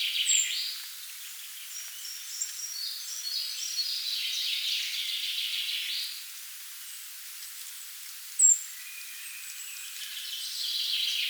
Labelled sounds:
Eurasian Treecreeper (Certhia familiaris)